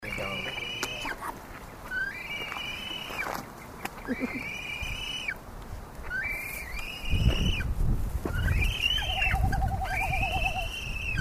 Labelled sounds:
Great Frigatebird (Fregata minor)
- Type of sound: begging call
- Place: Isla Seymour Norte, Galápagos, Ecuador
- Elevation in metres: 25
- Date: 2010-04-13
- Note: Former Mystery 1275. A displaying male is gobbling in the background